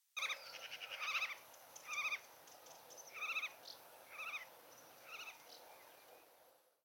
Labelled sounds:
Great Spotted Cuckoo (Clamator glandarius)
- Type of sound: flight call
- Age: juvenile
- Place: Quelfes, Olhão, Faro, Portugal
- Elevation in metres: 0
- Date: 2022-06-22 07:30